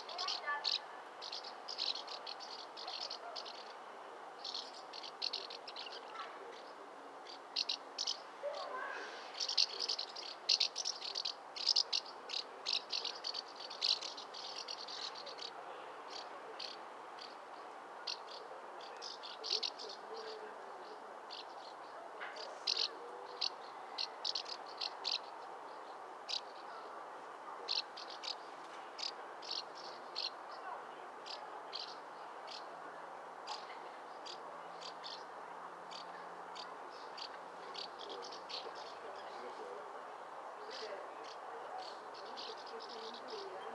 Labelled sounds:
Common House Martin (Delichon urbicum)
- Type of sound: flight call